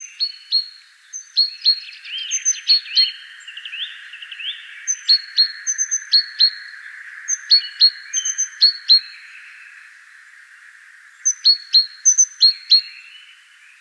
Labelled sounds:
Great Tit (Parus major)
- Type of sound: call
- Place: Augsburg, Bavarian Swabia, Bavaria, Germany
- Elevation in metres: 500
- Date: 2014-02-23 09:00